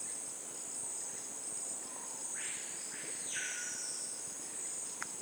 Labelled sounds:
Screaming Piha (Lipaugus vociferans)
- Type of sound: song
- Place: Manacapuru, Amazonas, Brazil
- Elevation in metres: 40
- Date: 2019-08-12 16:30